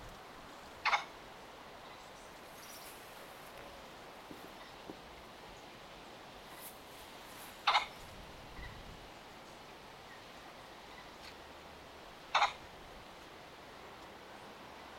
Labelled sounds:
Common Pheasant (Phasianus colchicus)
- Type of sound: call